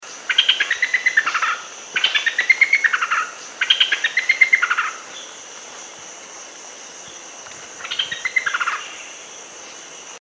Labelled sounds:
Little Greenbul (Eurillas virens)
- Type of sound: call
- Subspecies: erythroptera
- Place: Ankasa NR, Ghana
- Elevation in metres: 100
- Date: 2016-04-10